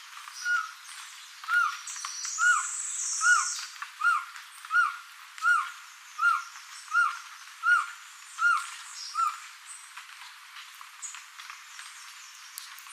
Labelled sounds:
Masked Trogon (Trogon personatus)
- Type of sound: song
- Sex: male
- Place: Mindo, Pichincha, Ecuador
- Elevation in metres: 1400
- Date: 2015-03-01 06:30